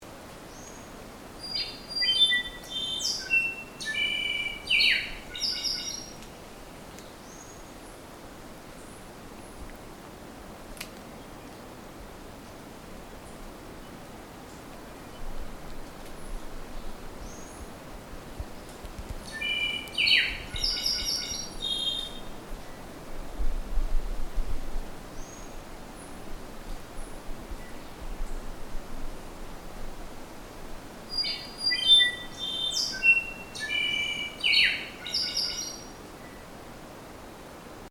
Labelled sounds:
Slate-colored Solitaire (Myadestes unicolor)
- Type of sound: song
- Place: RN Dipilto-Jalapa--Sendero Las Huellas del Mogoton (arriba del 1600 m), Nueva Segovia, Nicaragua
- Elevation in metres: 1900
- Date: 2016-06-13 07:00
- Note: Singing in ridgetop cloud forest